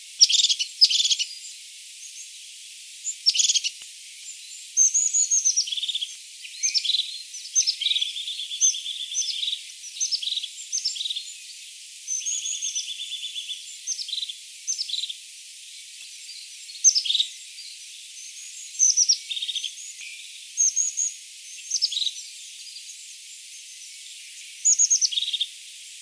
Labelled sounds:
European Crested Tit (Lophophanes cristatus)
- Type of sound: call
- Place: Arette, Pyrénées-Atlantiques, Aquitaine, France
- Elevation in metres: 1400
- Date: 2014-04-18 10:00